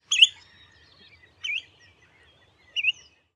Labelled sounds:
Spotted Redshank (Tringa erythropus)
- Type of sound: flight call
- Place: Brånsjön, Vännäs, Västerbotten County, Sweden
- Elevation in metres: 70
- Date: 2023-05-13 03:00